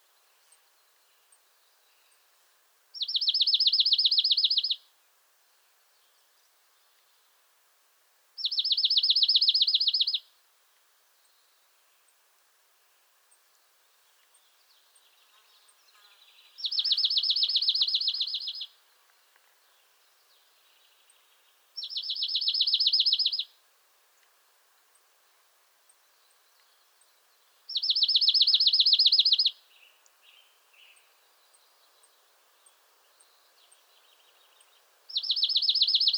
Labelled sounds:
Dark-eyed Junco (Junco hyemalis)
- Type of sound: song